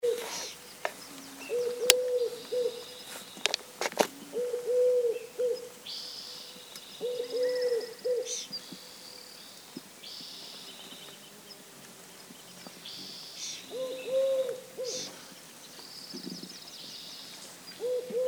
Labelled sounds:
Eurasian Collared Dove (Streptopelia decaocto)
- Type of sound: call
- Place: Pinnacles National Park, San Benito County, California, United States
- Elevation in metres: 480
- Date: 2019-05-20 15:00